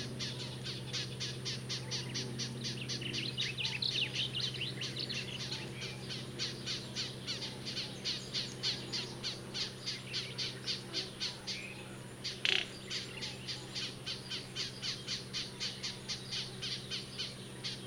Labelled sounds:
Greater Roadrunner (Geococcyx californianus)
- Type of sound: bill rattle